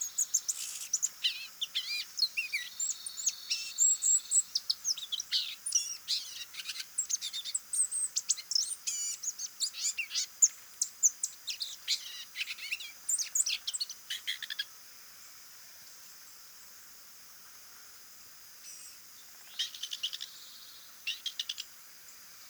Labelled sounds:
Blue-grey Gnatcatcher (Polioptila caerulea)
- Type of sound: song